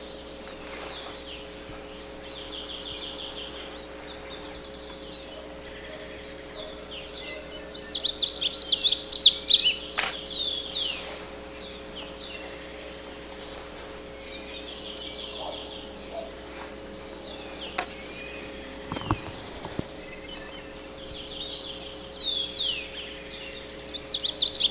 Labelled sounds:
Goldman's Warbler (Setophaga goldmani)
- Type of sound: song